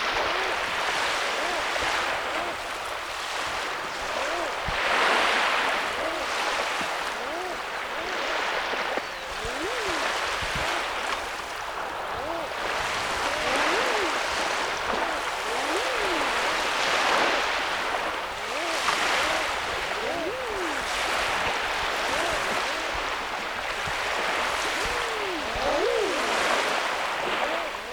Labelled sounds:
Common Eider (Somateria mollissima)
- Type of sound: song